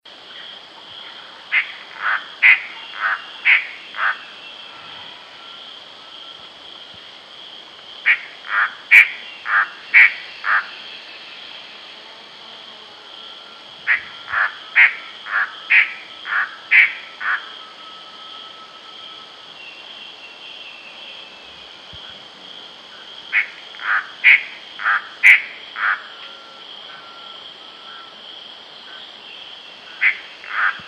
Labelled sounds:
Grey Antbird (Cercomacra cinerascens)
- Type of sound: song
- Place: Rio Tapajós, Apuí, Amazonas, Brazil
- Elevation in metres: 107
- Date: 2008-03-13 8:50